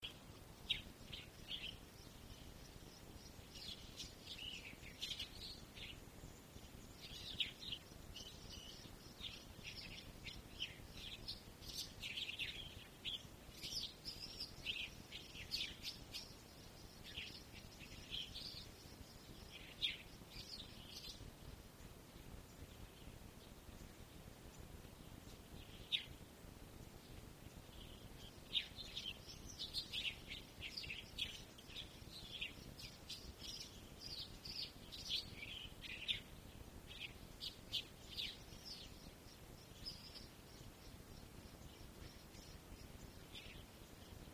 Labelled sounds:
White-winged Cliff Chat (Monticola semirufus)
- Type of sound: song
- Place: Lake Chelekleka, Ethiopia
- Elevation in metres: 1900
- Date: 2013-08-08 07:30